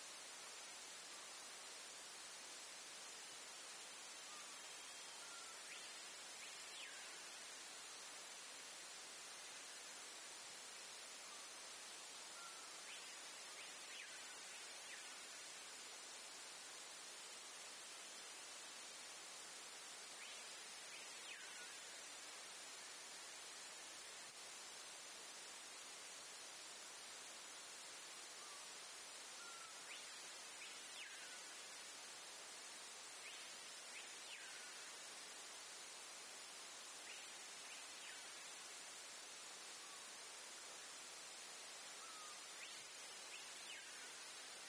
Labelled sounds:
Screaming Piha (Lipaugus vociferans)
- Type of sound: song